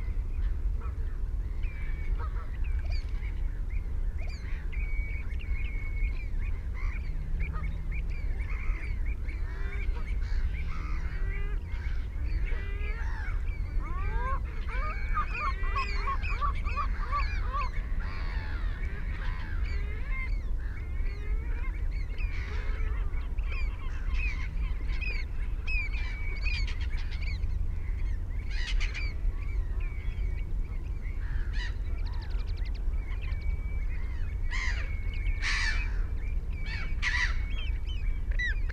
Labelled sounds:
Black-headed Gull (Chroicocephalus ridibundus)